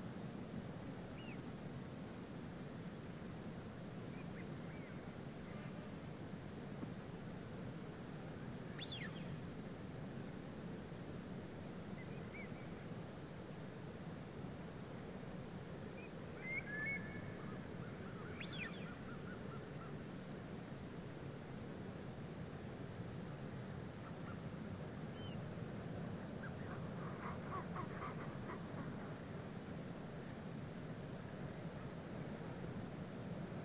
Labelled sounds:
Redwing (Turdus iliacus)
- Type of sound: nocturnal flight call